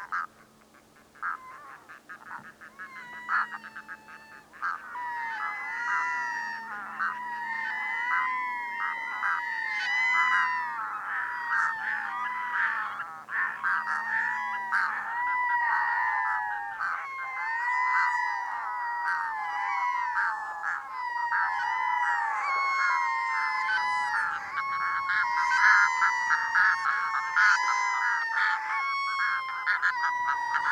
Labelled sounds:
Red-throated Loon (Gavia stellata)